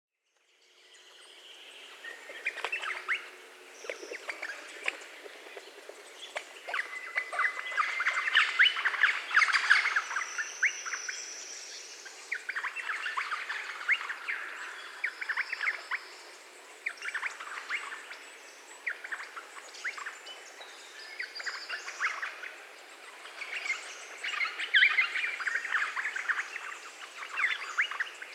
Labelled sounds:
Crimson Rosella (Platycercus elegans)
- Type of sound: call
- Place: Mummel Gulf National Park, New South Wales, Australia
- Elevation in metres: 1200
- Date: 2020-06-25 08:00
- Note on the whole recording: Chattering calls